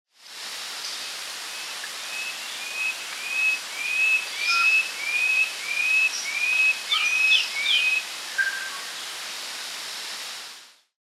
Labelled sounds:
Grey-capped Cicadabird (Edolisoma remotum)
- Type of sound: song
- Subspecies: saturatius
- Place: Near Tohei, Kunua District, Autonomous Region of Bougainville, Papua New Guinea
- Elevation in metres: 295
- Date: 2019-10-17 13:45